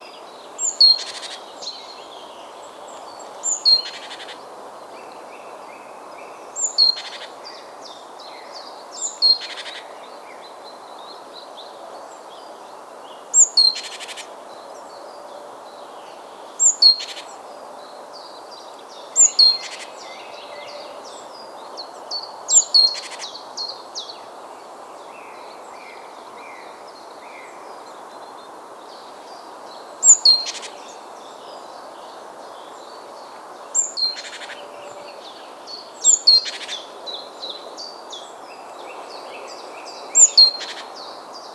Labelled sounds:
Great Tit (Parus major)
- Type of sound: call
- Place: Siebentischwald, Augsburg, Bavarian Swabia, Bavaria, Germany
- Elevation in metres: 500
- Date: 2014-03-28 08:00